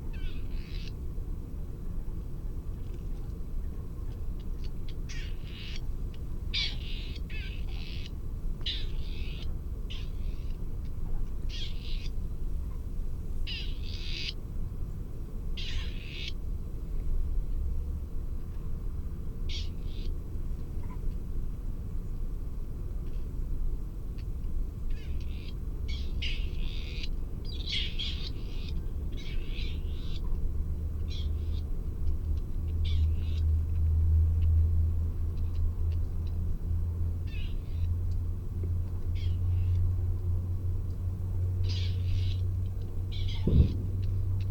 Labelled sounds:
Grey Partridge (Perdix perdix)
- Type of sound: call